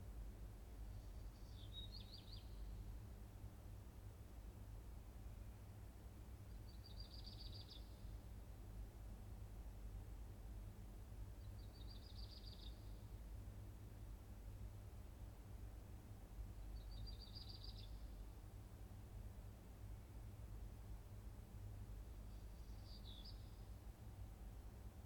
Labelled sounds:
Black Redstart (Phoenicurus ochruros)
- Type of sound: call
- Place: Oviedo, Asturias, Principado de Asturias, Spain
- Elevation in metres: 400
- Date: 2020-05-01 05:30